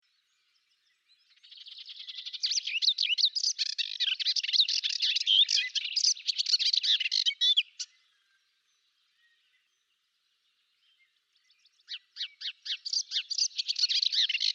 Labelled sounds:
Melodious Warbler (Hippolais polyglotta)
- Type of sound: song
- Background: Vink)
- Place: Treignes, Namur, Belgium
- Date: 2007-06-02 07:15